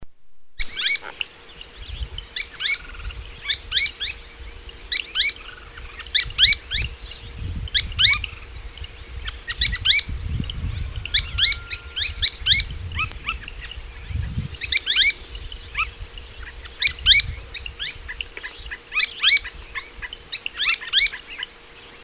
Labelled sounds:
Azara's Spinetail (Synallaxis azarae)
- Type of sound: call
- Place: Zamora-Chinchipe: near Bestión, Ecuador
- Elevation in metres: 3075
- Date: 1992-11-01